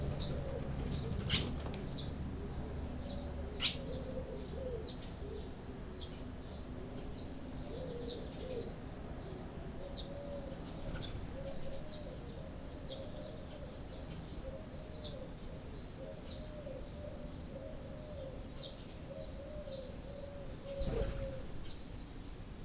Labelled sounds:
Barn Swallow (Hirundo rustica)
- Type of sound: call
- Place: Ryedale District (near Helperthorpe), North Yorkshire, England, United Kingdom
- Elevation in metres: 80
- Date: 2014-06-19 05:49